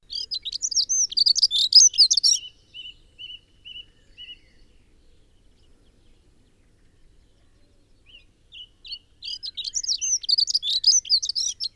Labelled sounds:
Dunnock (Prunella modularis)
- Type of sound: song
- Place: Ryedale District (near Helperthorpe), North Yorkshire, England, United Kingdom
- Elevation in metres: 80
- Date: 2018-06-03 05:51